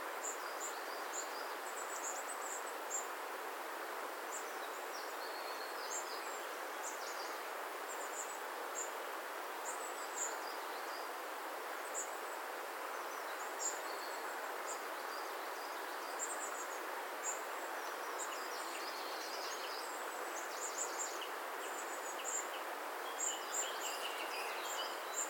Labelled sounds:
Eurasian Wren (Troglodytes troglodytes)
- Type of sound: begging call